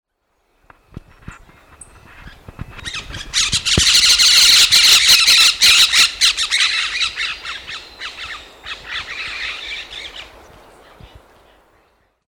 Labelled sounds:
Flame-winged Parakeet (Pyrrhura calliptera)
- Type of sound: song
- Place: BioAndina Reserve, Guasca, Cundinamarca, Colombia
- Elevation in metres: 2900
- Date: 2016-01-11 05:45